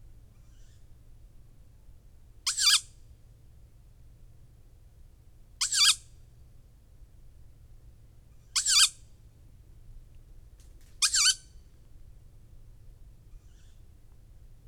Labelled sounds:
Tawny Owl (Strix aluco)
- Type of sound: call